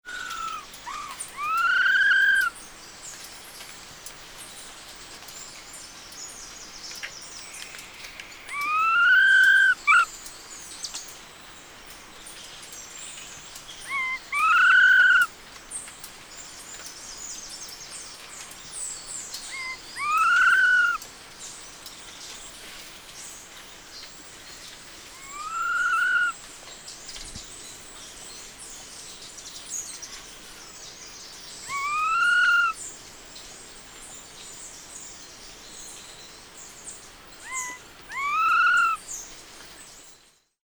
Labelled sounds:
Masked Trogon (Trogon personatus)
- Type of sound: call
- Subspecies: assimilis
- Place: Tandayapa Valley, Pichincha, Ecuador
- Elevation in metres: 1800
- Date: 2012-01-15 7:35
- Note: Natural vocalization. Calls from female bird sitting only feet from the mic